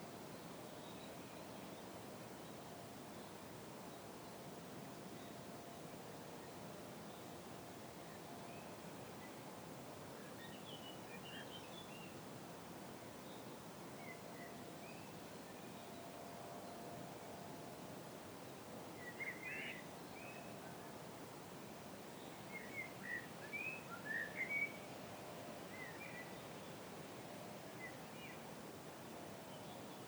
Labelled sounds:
Common Blackbird (Turdus merula)
- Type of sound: song